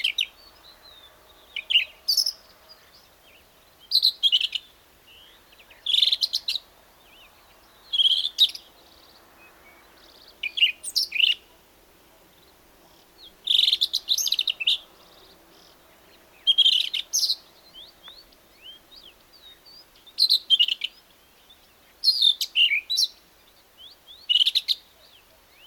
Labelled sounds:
Rufous-tailed Scrub Robin (Cercotrichas galactotes)
- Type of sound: song